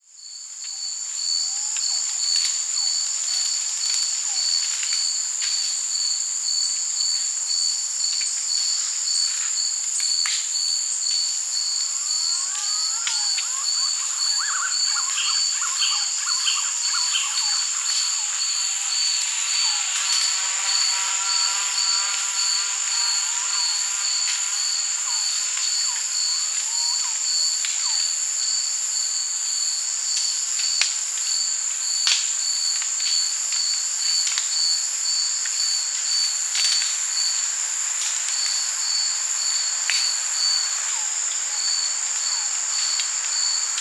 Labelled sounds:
Thick-billed Green Pigeon (Treron curvirostra)
- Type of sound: song
- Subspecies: curvirostra
- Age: adult
- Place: Central Catchment Nature Reserve, Singapore
- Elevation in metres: 60
- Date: 2020-08-10 18:30